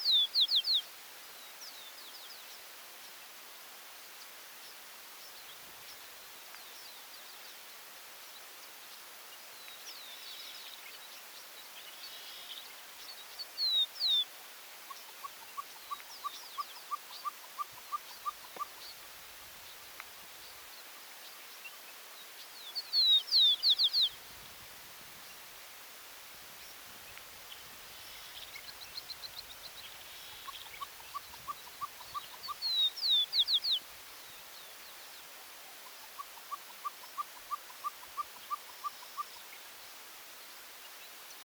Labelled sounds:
Least Seedsnipe (Thinocorus rumicivorus)
- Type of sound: song